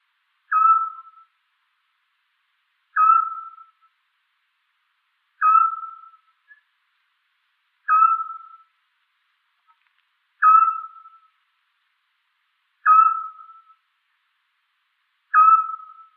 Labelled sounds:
Eurasian Scops Owl (Otus scops)
- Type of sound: song
- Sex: male
- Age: adult
- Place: Fourques, Pyrénées-Orientales, Languedoc-Roussillon, France
- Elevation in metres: 140
- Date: 2017-07-31 23:00